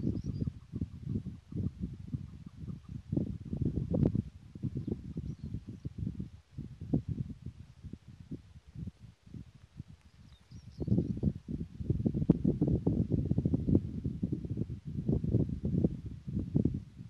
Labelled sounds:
Chukar Partridge (Alectoris chukar)
- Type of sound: song